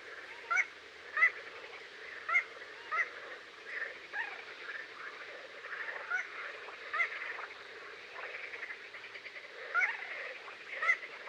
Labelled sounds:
Little Crake (Zapornia parva)
- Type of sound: song